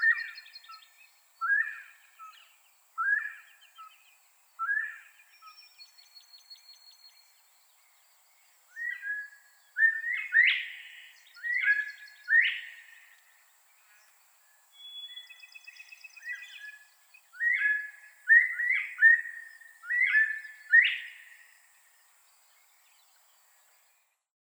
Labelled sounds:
Northern Bobwhite (Colinus virginianus)